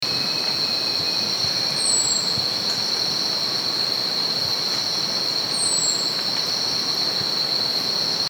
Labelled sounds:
Ashy Flowerpecker (Dicaeum vulneratum)
- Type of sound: call
- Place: Seram: Trans-Seram Highway, just below pass towards Ambon, Indonesia
- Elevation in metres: 1100
- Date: 2012-08-26 08:40
- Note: Two high pitched call notes of this species